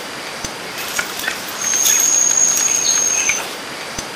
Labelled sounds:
Ochre-collared Piculet (Picumnus temminckii)
- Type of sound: song
- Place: Antonina, Parana Pousada Vila Flor Sede Orninthos, Brazil
- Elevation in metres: 70
- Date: 2019-04-18 8:49